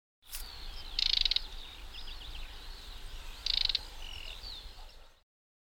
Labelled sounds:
Sedge Warbler (Acrocephalus schoenobaenus)
- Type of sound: alarm call
- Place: Działdowo (near Kurki), działdowski, warmińsko-mazurskie, Poland
- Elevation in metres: 140
- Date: 2018-06-29 06:00